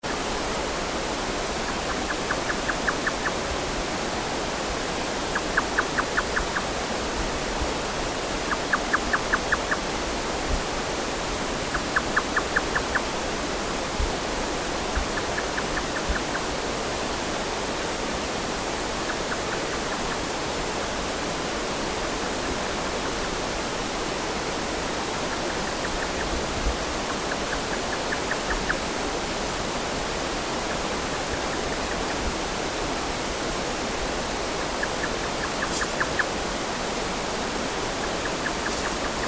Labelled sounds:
Grey Nightjar (Caprimulgus jotaka)
- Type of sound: song
- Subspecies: hazarae
- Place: Jungle Lore Birding Lodge, Pangot, Uttarakhand, India
- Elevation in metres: 2200
- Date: 2011-03-02
- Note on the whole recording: Several birds in the forest below the lodge first told they were Large-tailed but Hannu Jannes corrected it for me